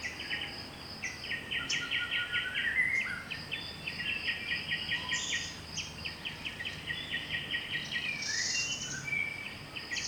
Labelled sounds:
Pin-striped Tit-Babbler (Mixornis gularis)
- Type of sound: song